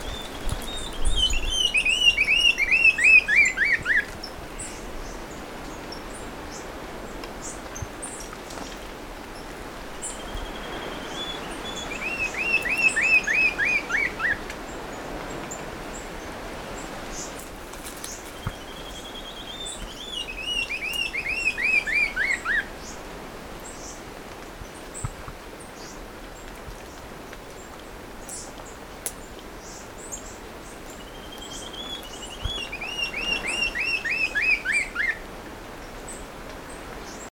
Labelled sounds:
Brown-billed Scythebill (Campylorhamphus pusillus)
- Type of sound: call